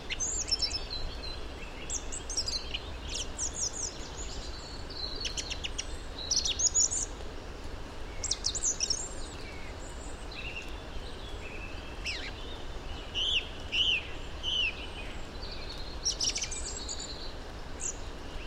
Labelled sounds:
Song Thrush (Turdus philomelos)
- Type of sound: song